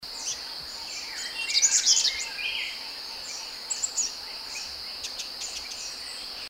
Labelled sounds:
Northern Double-collared Sunbird (Cinnyris reichenowi)
- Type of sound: call, song
- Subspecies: preussi
- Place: Mount Oku, Bamenda Highlands, Cameroon
- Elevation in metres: 2300
- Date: 2012-04-05
- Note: two birds moving through the forest